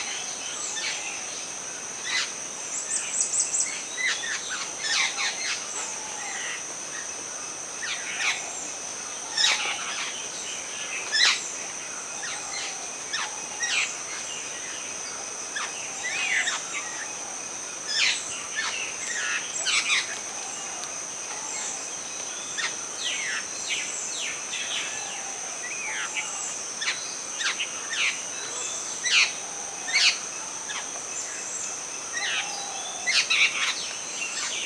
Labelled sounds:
Orange-billed Babbler (Argya rufescens)
- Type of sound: call
- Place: Sinharaja, Sri Lanka
- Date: 2022-03-04 07:58